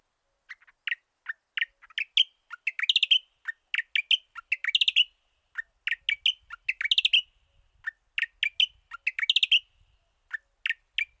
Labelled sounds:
Gray's Grasshopper Warbler (Helopsaltes fasciolatus)
- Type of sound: song
- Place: Bol'shaya Rechka, Irkutsky District, Irkutskaya oblast', Russian Federation
- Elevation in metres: 460
- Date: 2019-06-29 07:30